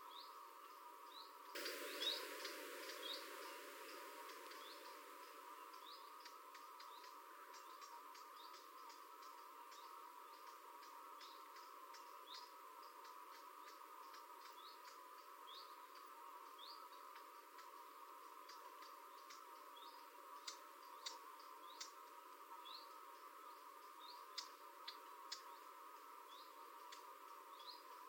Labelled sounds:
Eurasian Blackcap (Sylvia atricapilla)